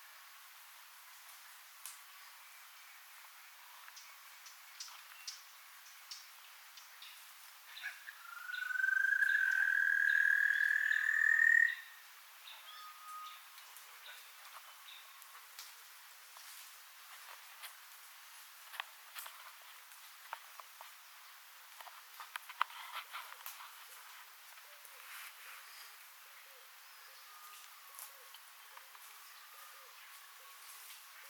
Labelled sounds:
Scaly-throated Honeyguide (Indicator variegatus)
- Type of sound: call